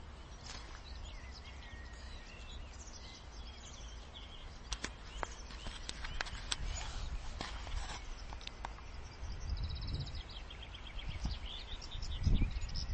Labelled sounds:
Common Whitethroat (Curruca communis)
- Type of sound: call, song, excitement song
- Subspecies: communis
- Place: Gmina Kęty (near Kęty), Powiat oświęcimski, Małopolskie, Poland
- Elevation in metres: 280
- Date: 2021-05-14 19:20